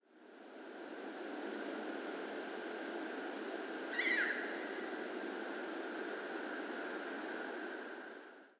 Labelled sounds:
Black-headed Gull (Chroicocephalus ridibundus)
- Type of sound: call, flight call
- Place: Tychy Hetmańska (near Tychy), Tychy, śląskie, Poland
- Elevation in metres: 260
- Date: 2019-09-01 05:04